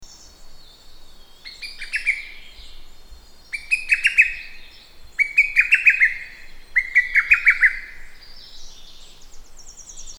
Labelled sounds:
Lesser Cuckoo (Cuculus poliocephalus)
- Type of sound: song
- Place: Tang Jia He Nature Reserve, Sichuan, China
- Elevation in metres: 2000
- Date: 2012-06-18 15:30